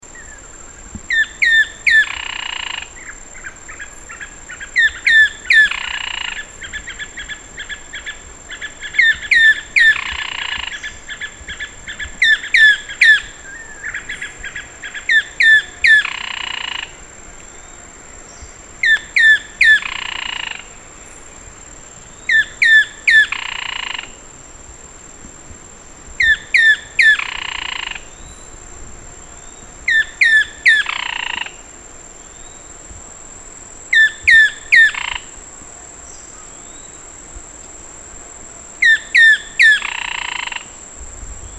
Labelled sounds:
Eastern Woodhaunter (Automolus subulatus)
- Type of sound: song
- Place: Chupinguaia, Rondônia, Brazil
- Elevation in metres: 340
- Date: 2014-03-17 08:30